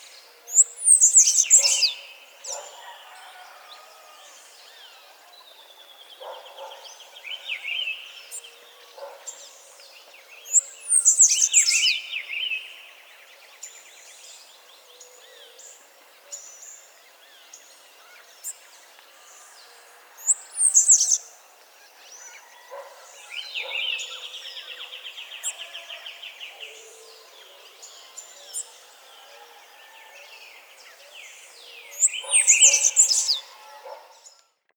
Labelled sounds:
Black-faced Grassquit (Melanospiza bicolor)
- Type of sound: song
- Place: Mana Dulce, Cundinamarca, Colombia
- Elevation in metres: 380
- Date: 2020-06-15 08:00